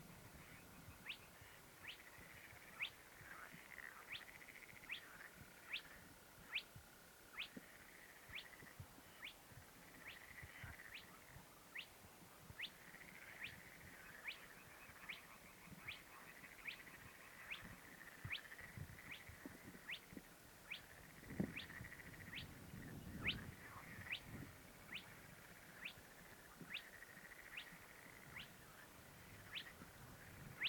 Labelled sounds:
Spotted Crake (Porzana porzana)
- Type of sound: song
- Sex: male
- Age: adult
- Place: Arrondissement d'Abbeville (near Noyelles-sur-Mer), Somme, Hauts-de-France, France
- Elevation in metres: 10
- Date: 2021-06-05 00:32